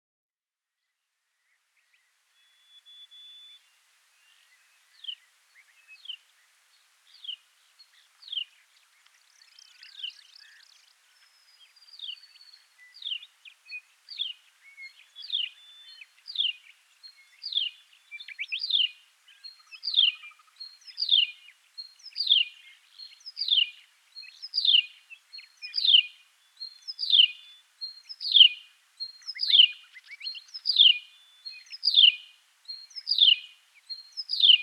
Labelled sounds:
Chirruping Wedgebill (Psophodes cristatus)
- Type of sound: song
- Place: Stud Creek, Sturt National Park, New South Wales, Australia
- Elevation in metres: 120
- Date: 2020-08-28 07:00